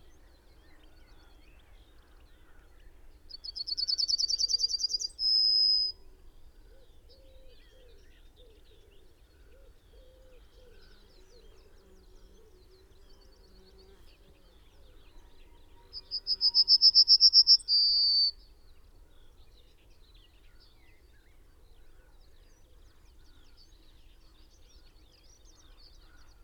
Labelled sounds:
Yellowhammer (Emberiza citrinella)
- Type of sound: song